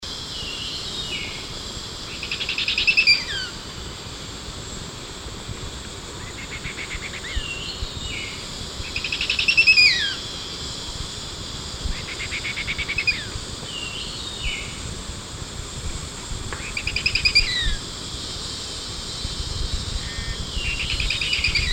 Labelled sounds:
Spotted Woodcreeper (Xiphorhynchus erythropygius)
- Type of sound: call
- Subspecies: aequatorialis
- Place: Esmeraldas: 18.5 road km NNW Alto Tambo, Ecuador
- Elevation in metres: 450
- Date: 1992-02-16 06:50